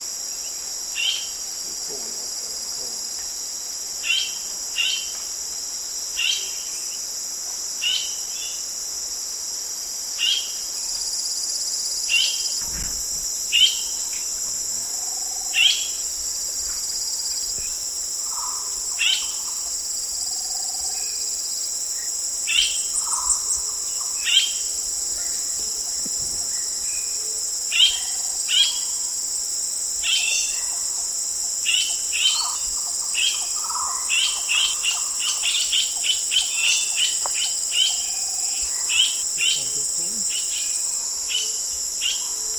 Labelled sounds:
Charlotte's Bulbul (Iole charlottae)
- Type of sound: call
- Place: Paya Maga, Sarawak, Borneo, Malaysia
- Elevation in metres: 1200
- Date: 2014-11-01 10:00